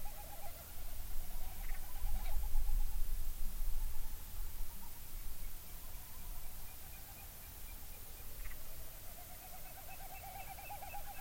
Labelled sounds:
Wilson's Snipe (Gallinago delicata)